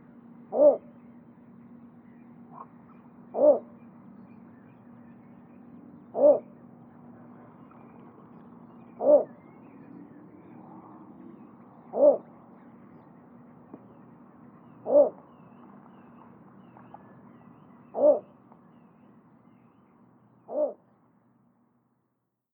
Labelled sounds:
Little Bittern (Ixobrychus minutus)
- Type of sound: song